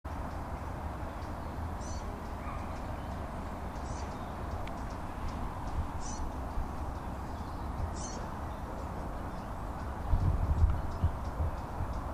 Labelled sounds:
European Serin (Serinus serinus)
- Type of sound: call
- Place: parque del alamillo, sevilla, andalucía, Spain
- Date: 2014-11-18
- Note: Near the night. An urban park with natural vegetation and two lakes. Cerca de la noche. Un gran parque periurbano con vegetación autóptona y dos estanques, uno mayor y otro más pequeño